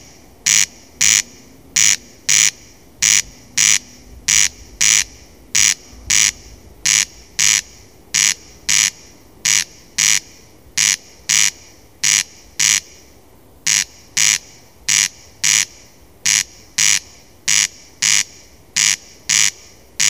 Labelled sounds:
Corn Crake (Crex crex)
- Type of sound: song